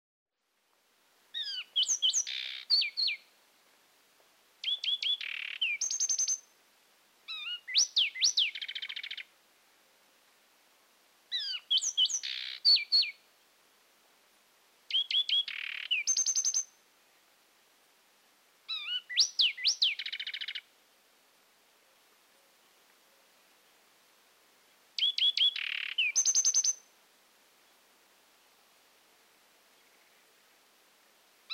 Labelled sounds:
Zapata Wren (Ferminia cerverai)
- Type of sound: song
- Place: Peralta, Ciénaga de Zapata, Matanzas province, Cuba
- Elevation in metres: 30
- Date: 2001-01-17